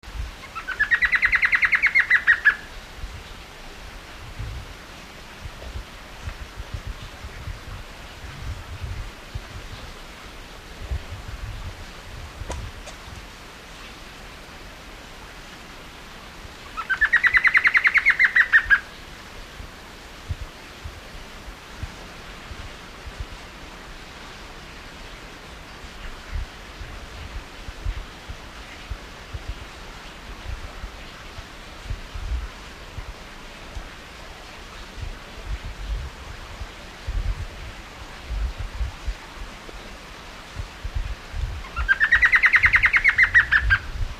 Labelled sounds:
Large-billed Antwren (Herpsilochmus longirostris)
- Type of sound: Song
- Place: Serra da Canastra, Minas Gerais, Brazil
- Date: 1996-12-18
- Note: A female